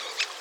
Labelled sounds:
Ring Ouzel (Turdus torquatus)
- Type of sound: flight call, outburst
- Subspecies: torquatus
- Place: Davron, Yvelines, Île-de-France, France
- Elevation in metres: 110
- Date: 2020-04-11 07:00